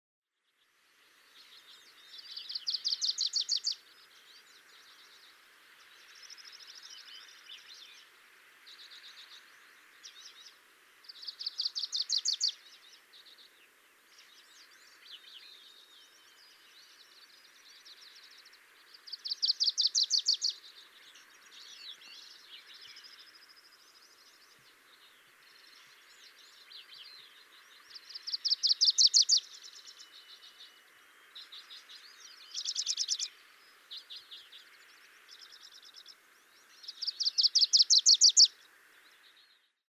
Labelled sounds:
Wilson's Warbler (Cardellina pusilla)
- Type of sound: song
- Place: Teller road, Nome, Alaska, United States
- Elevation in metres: 10
- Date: 2016-06-01 07:00